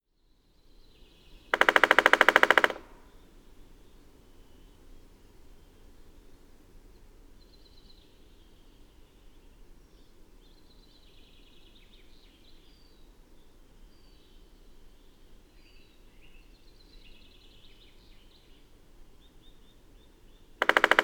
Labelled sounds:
Eurasian Three-toed Woodpecker (Picoides tridactylus)
- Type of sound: drumming
- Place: Tromsdalen, Verdal, Nord-Trøndelag, Norway
- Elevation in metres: 260
- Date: 2016-05-09 07:00